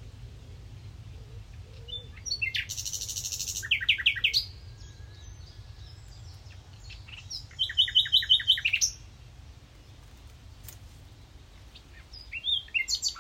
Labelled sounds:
Common Nightingale (Luscinia megarhynchos)
- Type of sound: song